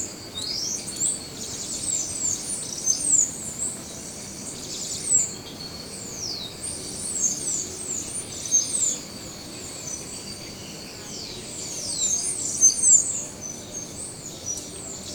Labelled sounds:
Bananaquit (Coereba flaveola)
- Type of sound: song